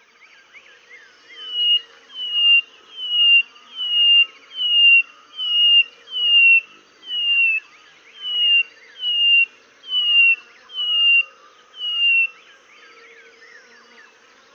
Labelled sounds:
White-bellied Seedeater (Sporophila leucoptera)
- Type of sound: song
- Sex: male
- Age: adult
- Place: San Ramon (near San Ramón), Mamore, Beni Department, Bolivia
- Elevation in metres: 140
- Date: 2024-01-10 06:09